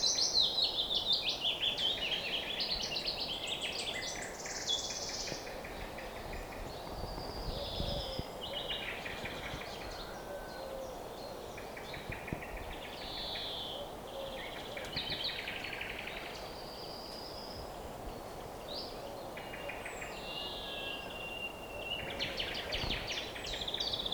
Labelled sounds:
Common Nightingale (Luscinia megarhynchos)
- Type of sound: song